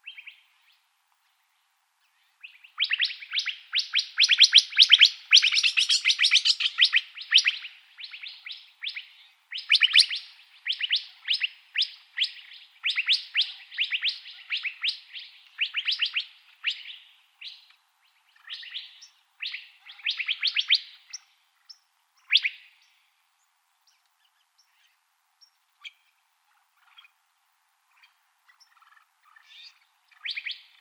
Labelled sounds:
Curve-billed Thrasher (Toxostoma curvirostre)
- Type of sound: call